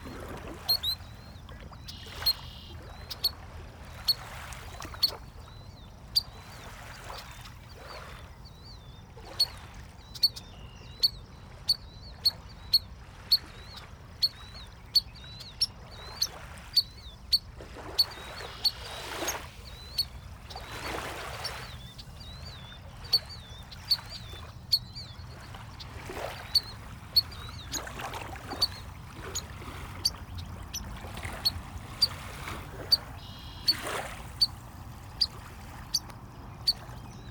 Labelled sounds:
Spotted Sandpiper (Actitis macularius)
- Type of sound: alarm call
- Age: adult
- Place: Stateline Beach, Lake County, Illinois, United States
- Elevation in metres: 180
- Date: 2020-07-06 06:30
- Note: The bird approached me at the water's edge and made a semicircle around me keeping about 8' away